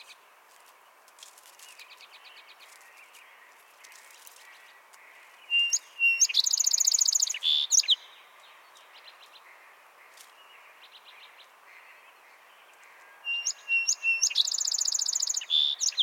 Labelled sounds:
Song Sparrow (Melospiza melodia)
- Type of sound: song